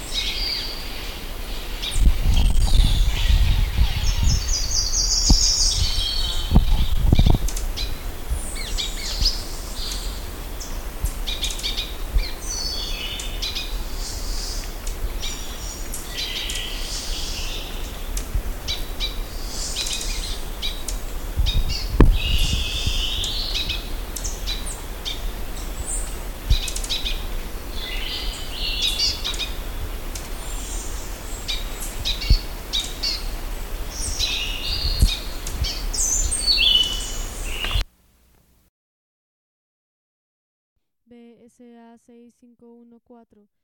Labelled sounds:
Orange-bellied Euphonia (Euphonia xanthogaster)